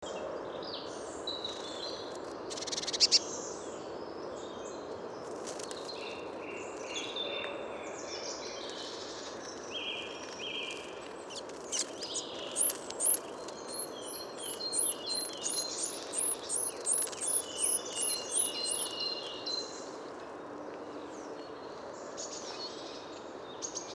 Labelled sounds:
Eurasian Blue Tit (Cyanistes caeruleus)
- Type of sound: call, combat two mâles
- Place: Bois de Vincennes, Paris, Île-de-France, France
- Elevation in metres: 60
- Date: 2020-03-08 09:00